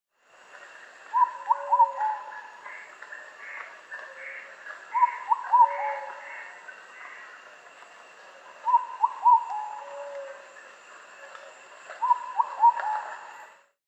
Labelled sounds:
Ruddy Pigeon (Patagioenas subvinacea)
- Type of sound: song
- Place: Mozeskreek area, W Suriname, Suriname
- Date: 2015-03-14